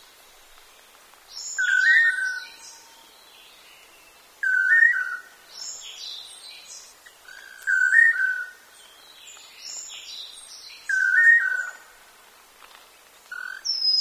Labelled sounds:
Long-tailed Manakin (Chiroxiphia linearis)
- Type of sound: song